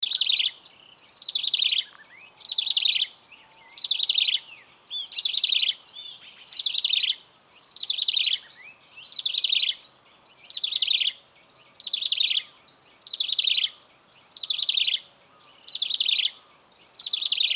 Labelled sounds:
Yellow-bellied Prinia (Prinia flaviventris)
- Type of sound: song
- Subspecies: delacouri
- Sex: male
- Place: Tambon Bang Kacha, Amphoe Mueang Chanthaburi, Chang Wat Chanthaburi, Thailand
- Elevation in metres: 0
- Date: 2019-08-18 9:20